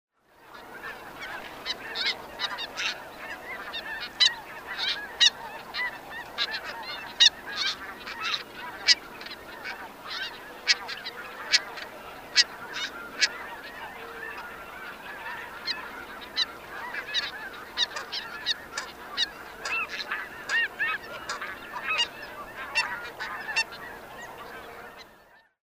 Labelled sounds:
Ross's Goose (Anser rossii)
- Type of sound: call
- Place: Vendel Road, Salton Sea NWR, Brawley, Imperial County, California, United States
- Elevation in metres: -70
- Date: 2018-01-18 13:00